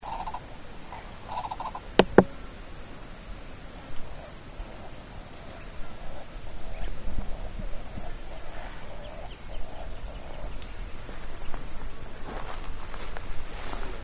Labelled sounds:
Greater Ani (Crotophaga major)
- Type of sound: call
- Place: Estancia La Sirena, Ruta 40 y 42, San Martin, Corrientes, Argentina
- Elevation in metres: 50
- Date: 2011-11-27